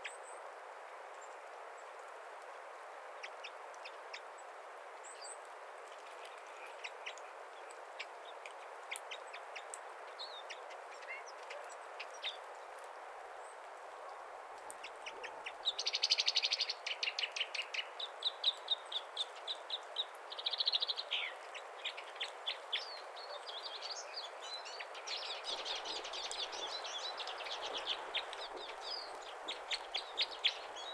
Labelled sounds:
Two-barred Crossbill (Loxia leucoptera)
- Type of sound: song
- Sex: male
- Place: Gmina Lipowiec Kościelny, mławski, mazowieckie, Poland
- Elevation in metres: 160
- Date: 2014-02-26 10:30